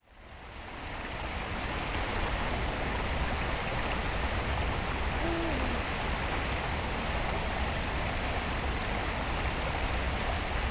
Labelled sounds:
Eurasian Eagle-Owl (Bubo bubo)
- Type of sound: song
- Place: Ludwigsburg (near Vaihingen an der Enz), Stuttgart, Baden-Württemberg, Germany
- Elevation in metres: 200
- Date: 2019-03-16 19:19